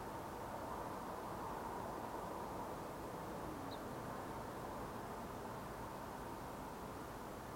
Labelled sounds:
Ortolan Bunting (Emberiza hortulana)
- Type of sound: flight call, nocturnal flight call
- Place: Sint-Niklaas Prinses J. Charlottelaan (near Sint-Niklaas), Oost-Vlaanderen, Vlaanderen, Belgium
- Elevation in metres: 20
- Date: 2018-09-09 00:10